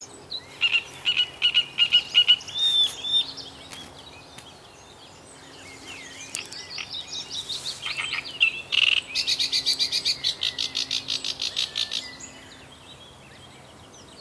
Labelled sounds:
Great Reed Warbler (Acrocephalus arundinaceus)
- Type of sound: song
- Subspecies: arundinaceus
- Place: Straws Bridge, Ilkeston, Derbyshire, England, United Kingdom
- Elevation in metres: 50
- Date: 2010-05-19 06:30